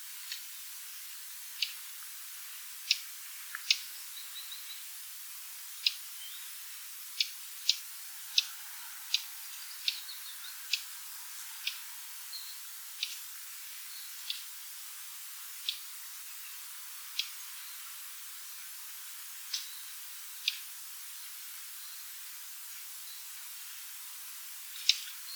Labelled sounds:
Dusky Warbler (Phylloscopus fuscatus)